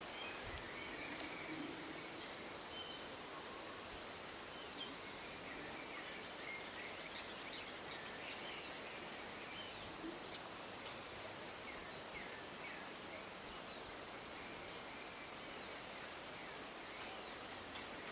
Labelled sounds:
Tropical Gnatcatcher (Polioptila plumbea)
- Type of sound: call
- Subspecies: atricapilla
- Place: Maceió, Maceió, Alagoas, Brazil
- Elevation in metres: 40
- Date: 2022-01-08 14:37